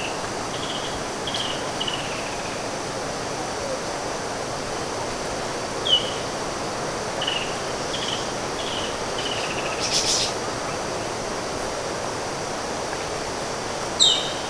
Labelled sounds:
Mangrove Kingfisher (Halcyon senegaloides)
- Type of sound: song